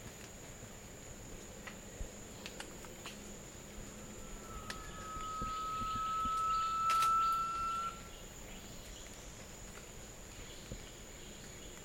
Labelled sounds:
Black-crowned Pitta (Erythropitta ussheri)
- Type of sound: song